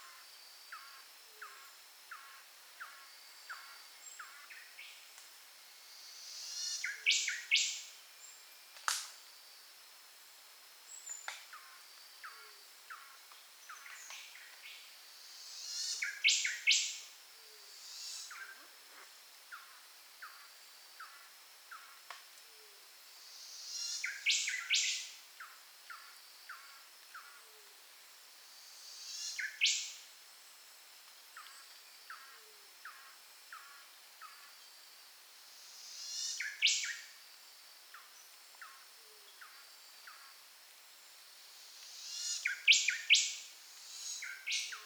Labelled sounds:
Regent Whistler (Pachycephala schlegelii)
- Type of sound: song